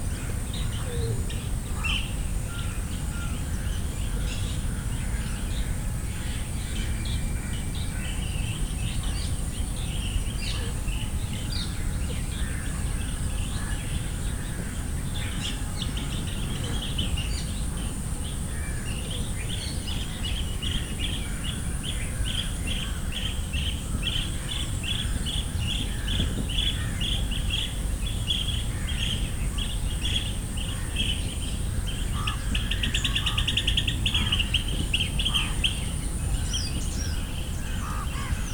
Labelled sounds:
Blue-tailed Bee-eater (Merops philippinus)
- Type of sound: call